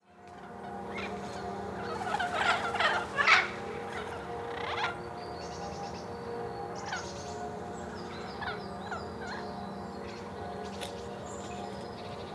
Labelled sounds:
Yellow-headed Amazon (Amazona oratrix)
- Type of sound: call
- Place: Stuttgart, Baden-Württemberg, Germany
- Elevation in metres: 220
- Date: 2018-11-25 09:10